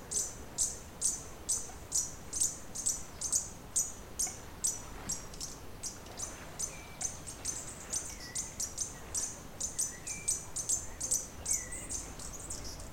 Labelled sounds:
Sparkling Violetear (Colibri coruscans)
- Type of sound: song